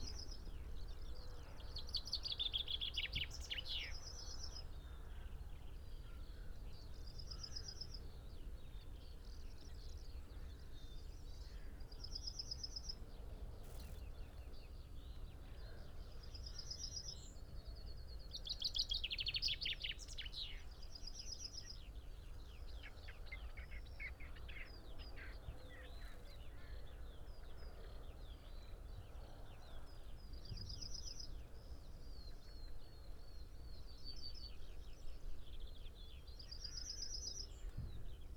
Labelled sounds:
Common Chaffinch (Fringilla coelebs)
- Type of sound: song
- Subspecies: coelebs
- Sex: male
- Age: adult
- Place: Ryedale District, (near Helperthorpe), North Yorkshire, England, United Kingdom
- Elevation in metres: 90
- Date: 2020-03-09 06:17
- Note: Chaffinch song ... parabolic with dpa 4060s to MixPre3 ... not filtered ... background noise